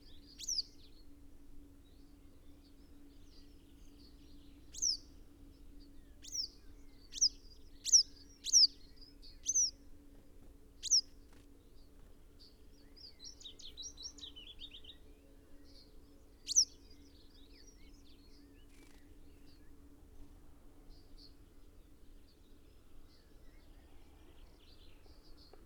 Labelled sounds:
Western Yellow Wagtail (Motacilla flava)